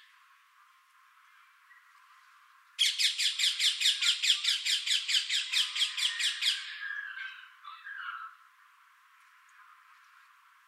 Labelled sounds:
Rose-ringed Parakeet (Psittacula krameri)
- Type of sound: call